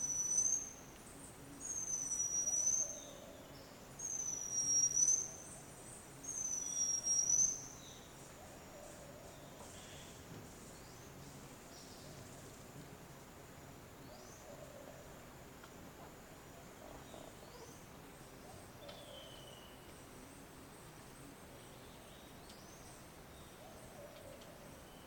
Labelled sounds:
Andean Laniisoma (Laniisoma buckleyi)